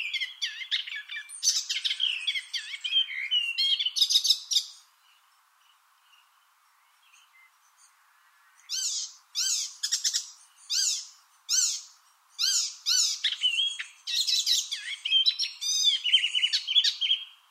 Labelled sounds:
Icterine Warbler (Hippolais icterina)
- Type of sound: song